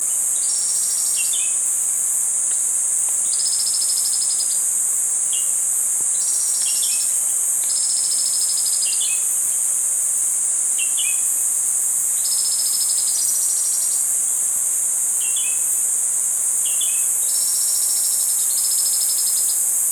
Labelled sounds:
Blue-crowned Manakin (Lepidothrix coronata)
- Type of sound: call
- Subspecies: minuscula
- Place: Playa de Oro, Esmeraldas Province, Ecuador
- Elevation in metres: 160
- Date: 2012-03-24 13:58
- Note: Blue-crowned Manakin (the chatter) and Stripe-throated Wren (the more musical call)